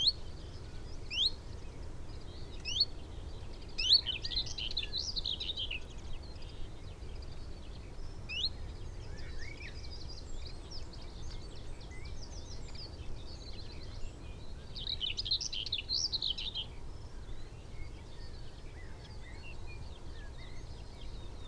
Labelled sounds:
Common Chiffchaff (Phylloscopus collybita)
- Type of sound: call